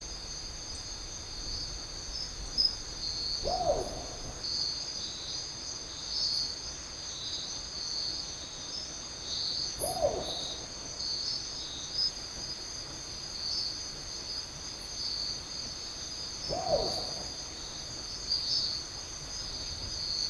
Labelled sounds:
Black-and-white Owl (Strix nigrolineata)
- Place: El Centinela, Los Altos de Cerro Azul, Panama
- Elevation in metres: 800
- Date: 2011-12-09
- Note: single call note only